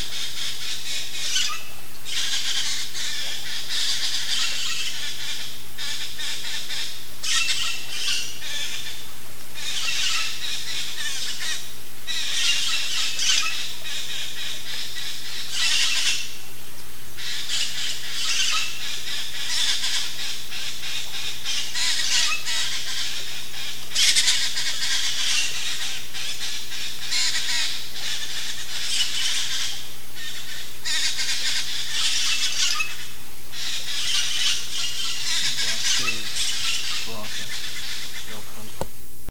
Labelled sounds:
San Blas Jay (Cyanocorax sanblasianus)
- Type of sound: call